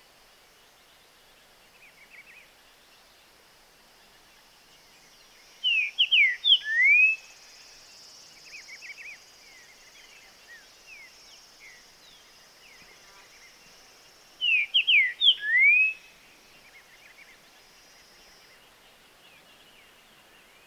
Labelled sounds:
Green-winged Saltator (Saltator similis)
- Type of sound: song